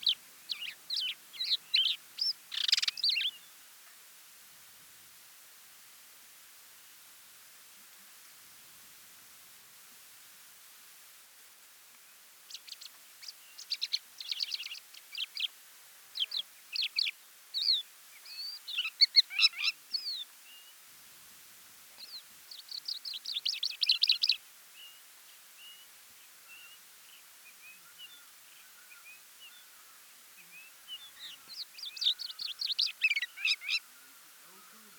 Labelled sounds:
Red-capped Lark (Calandrella cinerea)